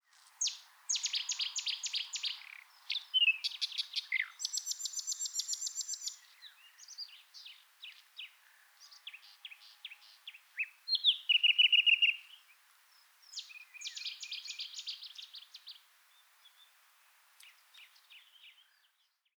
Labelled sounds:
Cetti's Warbler (Cettia cetti)
- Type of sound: song
- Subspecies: albiventris
- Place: Rŭshan, Rushon, Gorno-Badakhshan Autonomous Province, Tajikistan
- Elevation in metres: 2000
- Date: 2022-06-15 14:30